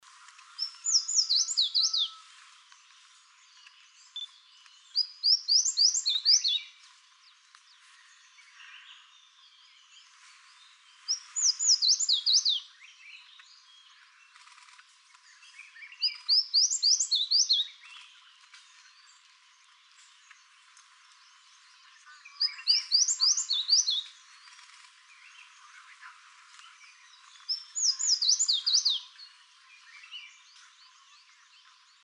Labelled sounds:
Limestone Leaf Warbler (Phylloscopus calciatilis)
- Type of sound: song
- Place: Chongzuo Shi, Guangxi Zhuangzuzizhiqu, China
- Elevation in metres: 190
- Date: 2021-04-05 08:08